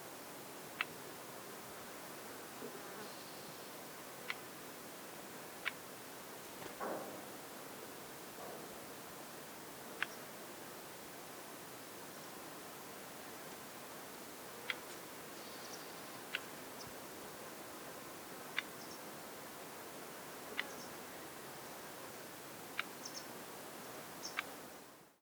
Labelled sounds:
Bluethroat (Luscinia svecica)
- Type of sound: call